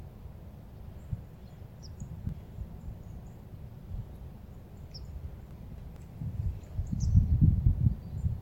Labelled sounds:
Grey Wagtail (Motacilla cinerea)
- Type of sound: flight call
- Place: Telpost Brobbelbies Zuid (Najaar) (near Uden), Uden, Noord-Brabant, Netherlands
- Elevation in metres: 20
- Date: 2021-10-14 10:26
- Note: Geluid bewerkt met Audicity (ruisonderdrukking en enigszins versterkt)